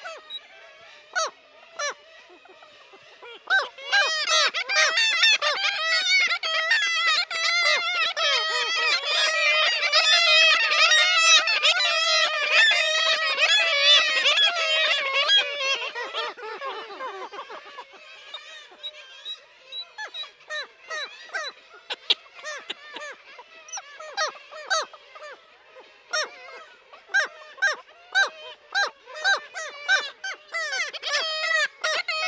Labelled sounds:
Black-legged Kittiwake (Rissa tridactyla)
- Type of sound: call